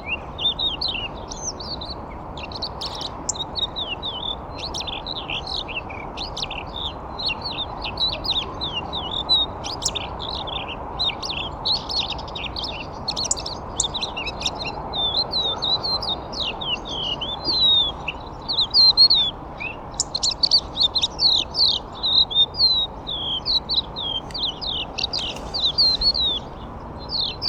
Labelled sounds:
Crested Lark (Galerida cristata)